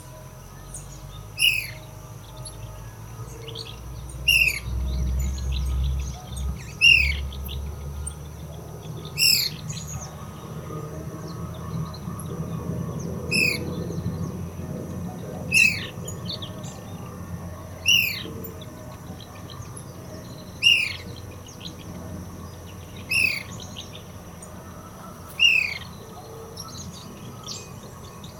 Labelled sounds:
Streak-headed Woodcreeper (Lepidocolaptes souleyetii)
- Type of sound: call
- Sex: female, male
- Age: adult
- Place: Colibri Trail, Rio Ayampe Reserve, Manabí Province, Ecuador
- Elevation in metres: 30
- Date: 2021-12-31 08:30
- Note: About 10m away on edge of tropical deciduous forest. Pair following each other around